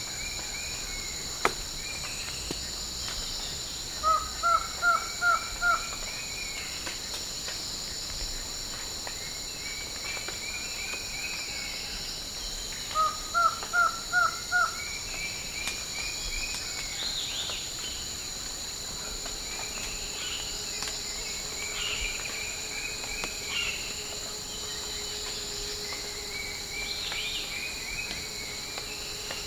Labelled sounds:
White-shouldered Antshrike (Thamnophilus aethiops)